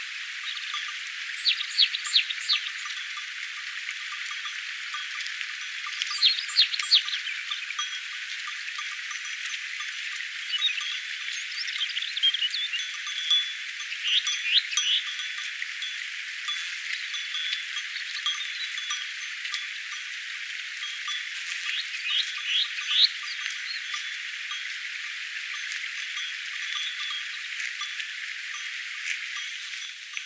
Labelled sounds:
Sombre Tit (Poecile lugubris)
- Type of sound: song
- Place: Üçpınar Köyü, Lapseki, Çanakkale, Turkey
- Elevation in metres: 550
- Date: 2018-03-30 13:30
- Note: First two phrases are more like Great Tit, but the two later phrases are typical for the species. All sounds made by the same bird